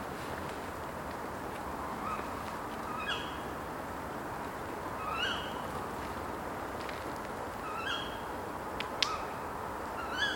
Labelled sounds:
Tawny Owl (Strix aluco)
- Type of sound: call